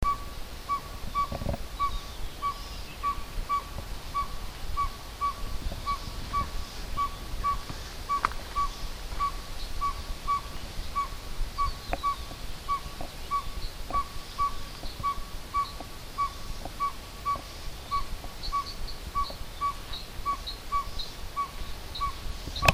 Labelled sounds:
Mountain Pygmy Owl (Glaucidium gnoma)
- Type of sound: call
- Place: Big Bend National Park, Brewster County, Texas, United States
- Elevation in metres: 1700
- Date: 2007-09-22 11:00